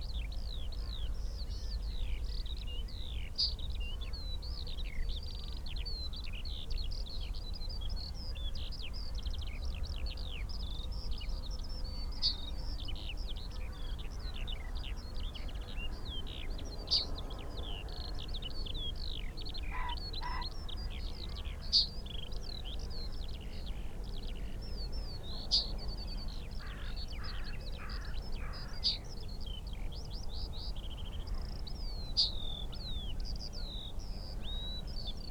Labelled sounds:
Yellowhammer (Emberiza citrinella)